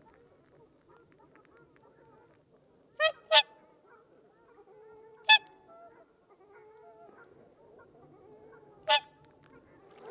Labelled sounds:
Whooper Swan (Cygnus cygnus)